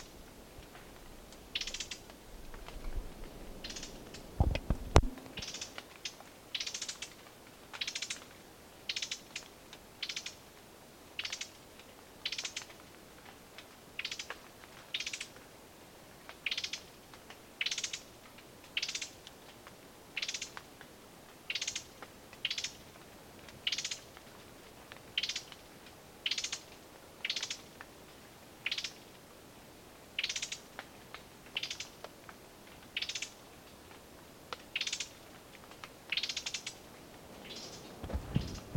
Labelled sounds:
Grey-breasted Wood Wren (Henicorhina leucophrys)
- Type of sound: call